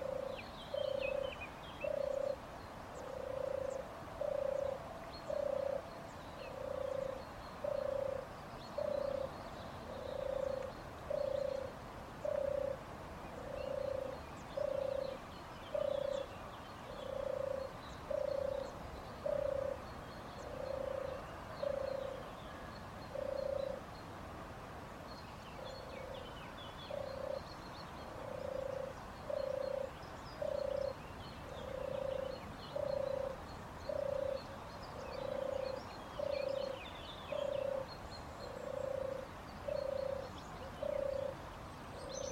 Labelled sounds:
European Turtle Dove (Streptopelia turtur)
- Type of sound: call